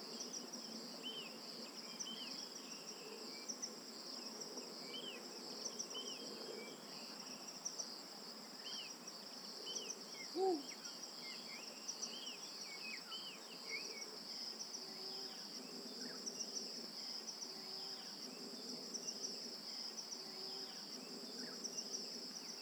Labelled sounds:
Greyish Eagle-Owl (Bubo cinerascens)
- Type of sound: call